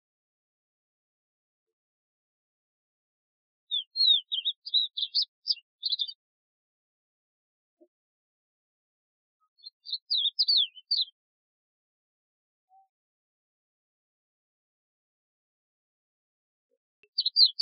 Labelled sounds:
Rufous-tailed Lark (Ammomanes phoenicura)
- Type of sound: call
- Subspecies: phoenicura
- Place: Kurul, Alibag Taluka, Raigad District, Maharashtra, India
- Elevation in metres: 10
- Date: 2020-02-23 10:51